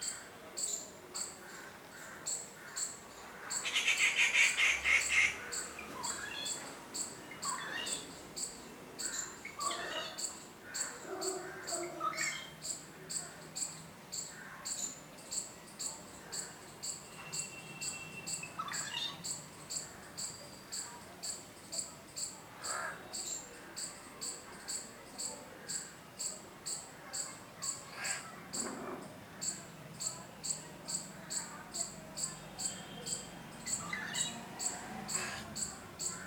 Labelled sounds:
Rufous Treepie (Dendrocitta vagabunda)